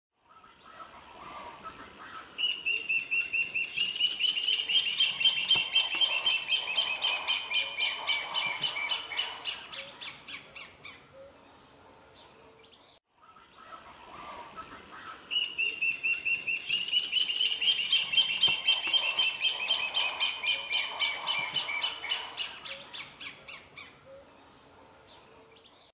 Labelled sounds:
Pacific Hornero (Furnarius cinnamomeus)
- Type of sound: song
- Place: Reserva Ecológica Arenillas, El Oro, Ecuador
- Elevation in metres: 50
- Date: 2016-12-14 10:00